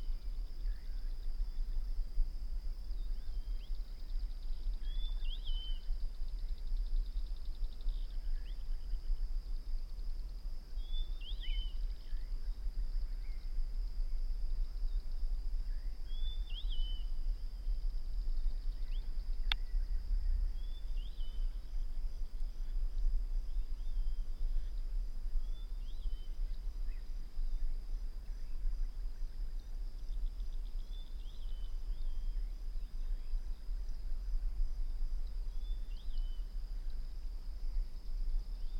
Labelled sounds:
Grey Monjita (Nengetus cinereus)
- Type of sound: dawn song